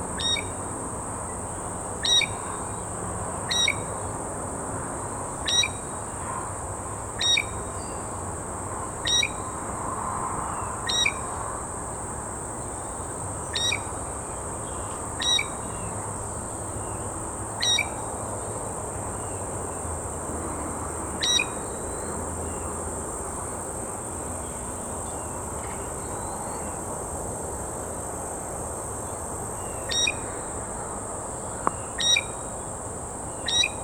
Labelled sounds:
Loggerhead Shrike (Lanius ludovicianus)
- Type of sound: song